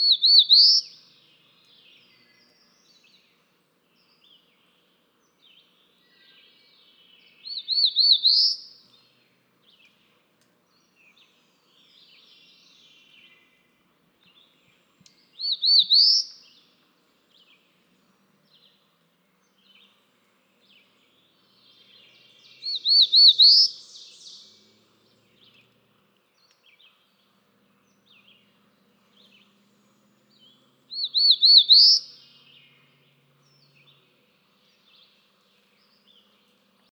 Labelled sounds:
Black-throated Blue Warbler (Setophaga caerulescens)
- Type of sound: song